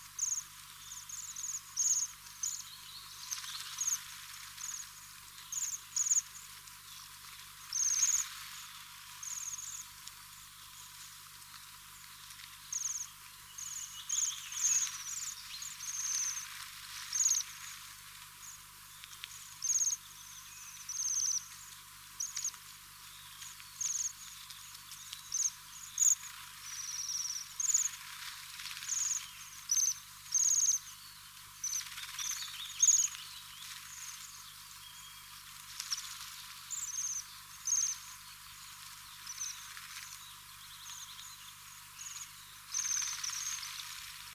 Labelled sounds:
Bohemian Waxwing (Bombycilla garrulus)
- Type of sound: Call